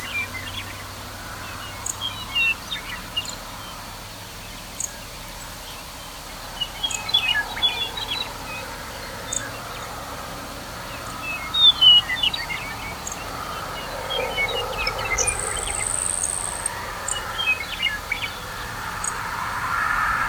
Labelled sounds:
Grasshopper Sparrow (Ammodramus savannarum)
- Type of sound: call, song
- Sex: male
- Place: Hwy. 89 at milepost 282, Peeples Valley, Yavapai County, Arizona, United States
- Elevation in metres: 1400
- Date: 2017-08-07 05:30
- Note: Recorded with iPhone SE, amplification used in Audacity. Several singing males around and one juvenile later photographed. This is a previously unknown breeding location for the species in the state. Other Yavapai County records were assigned to the subspecies, perpallidus. Same birds as XC383450, XC383453, and XC383454